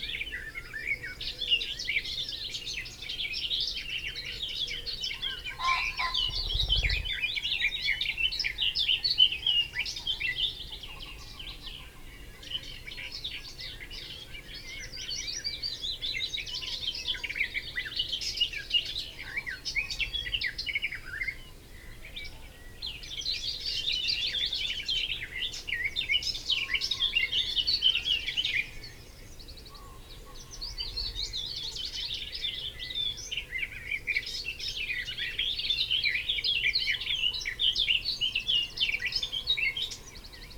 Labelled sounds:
Garden Warbler (Sylvia borin)
- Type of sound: song